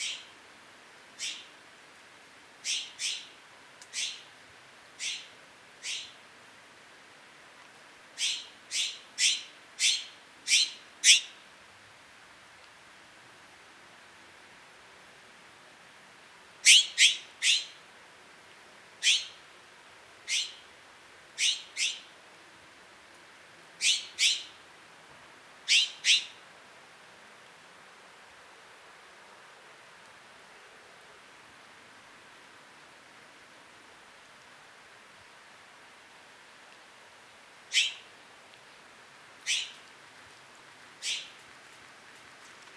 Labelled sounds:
Mexican Jay (Aphelocoma wollweberi)
- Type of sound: call